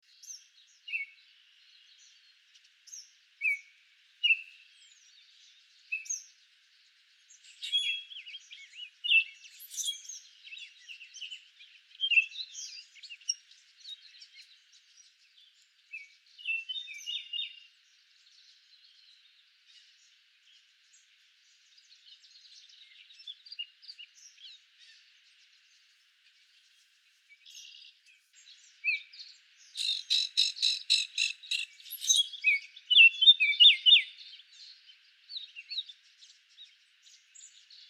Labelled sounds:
Baltimore Oriole (Icterus galbula)
- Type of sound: call, song
- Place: Tawas Point State Park (near East Tawas), Iosco County, Michigan, United States
- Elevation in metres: 180
- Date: 2023-05-19 06:05